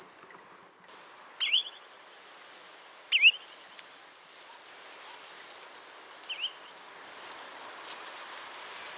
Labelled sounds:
Spotted Redshank (Tringa erythropus)
- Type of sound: flight call
- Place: Diaccia Botrona marsh, Castiglione della Pescaia, Italy
- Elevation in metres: 0
- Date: 2013-10-06 17:30